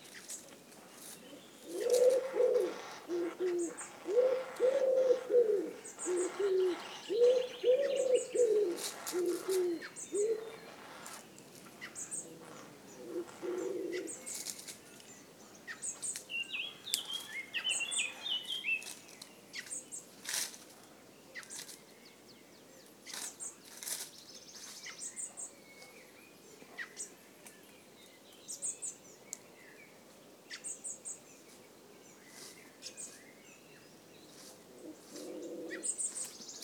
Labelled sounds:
Common Wood Pigeon (Columba palumbus)
- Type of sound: song